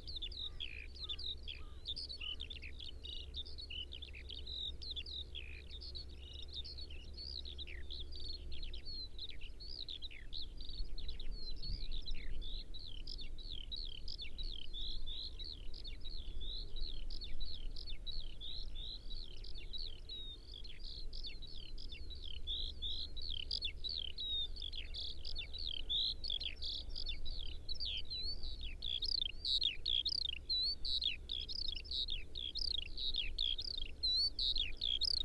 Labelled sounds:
Eurasian Skylark (Alauda arvensis)
- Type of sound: song